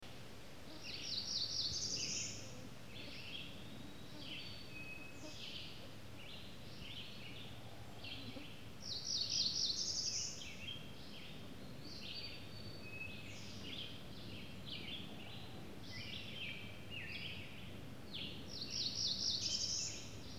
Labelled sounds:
Cerulean Warbler (Setophaga cerulea)
- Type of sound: song
- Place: Mississippi Palisades State Park (near Savanna), Carroll, Illinois, United States
- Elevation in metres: 200
- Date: 2013-06-28 10:00